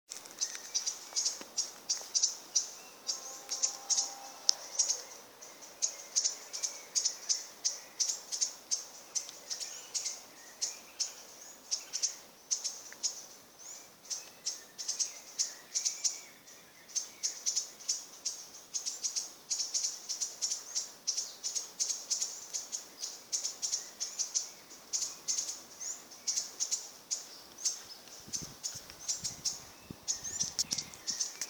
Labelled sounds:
Cabanis's Wren (Cantorchilus modestus)
- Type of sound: call
- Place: Sitio Arqueologico Las Sepulturas, Copan Ruinas, Honduras
- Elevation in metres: 600
- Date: 2015-05-09 14:30